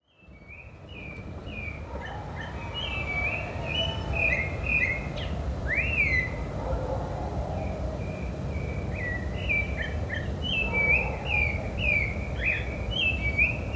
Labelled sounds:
Rufous-bellied Thrush (Turdus rufiventris)
- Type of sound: song
- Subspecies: rufiventris
- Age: adult
- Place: Vila Aricanduva, São Paulo, São Paulo, Brazil
- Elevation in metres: 750
- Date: 2018-09-06 04:29
- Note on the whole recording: Bird singing at the small street tree (height : 3.5 m). It's active in the night on influence of artificial street light